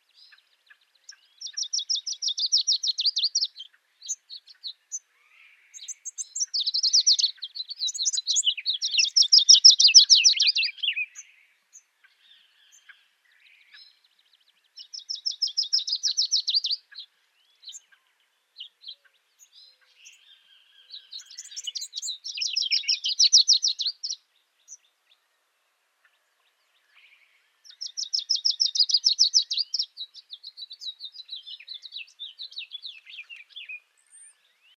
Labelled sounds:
Lucy's Warbler (Leiothlypis luciae)